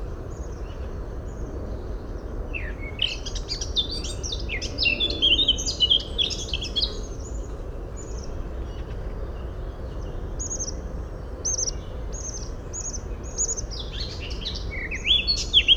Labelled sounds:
Eurasian Blackcap (Sylvia atricapilla)
- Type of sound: song